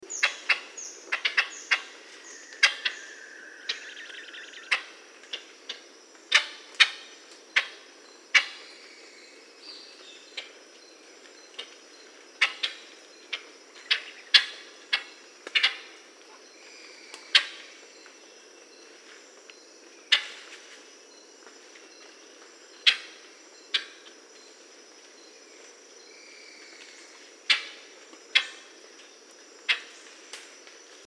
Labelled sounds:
Dark-winged Trumpeter (Psophia viridis)
- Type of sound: call
- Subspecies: dextralis
- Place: Cristalino Jungle Lodge, MT, Brazil
- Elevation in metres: 250
- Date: 2009-08-18 06:35